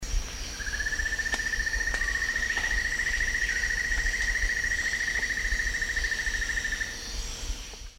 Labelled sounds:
White-necked Puffbird (Notharchus hyperrhynchus)
- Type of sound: Song
- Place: Cristalino Jungle Lodge, MT, Brazil
- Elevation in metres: 250
- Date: 2000-09-15 8:29